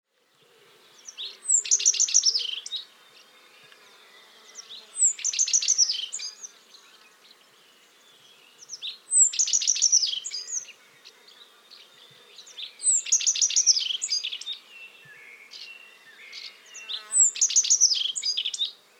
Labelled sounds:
Rock Bunting (Emberiza cia)
- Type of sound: song
- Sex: male
- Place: Campiña (near Andújar), Jaén, Andalucía, Spain
- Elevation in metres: 300
- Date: 2019-04-13 10:00